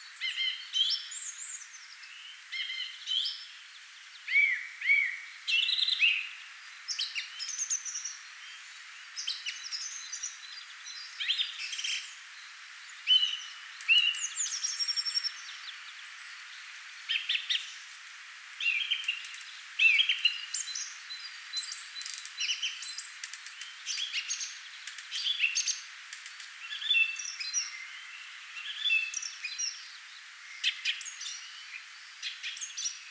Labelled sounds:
Song Thrush (Turdus philomelos)
- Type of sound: song